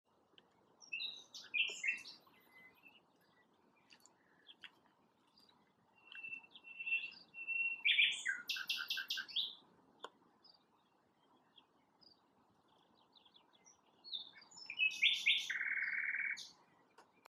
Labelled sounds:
Common Nightingale (Luscinia megarhynchos)
- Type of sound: song
- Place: Gudo, Bellinzona, Ticino, Switzerland
- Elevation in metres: 200
- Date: 2017-06-06 09:00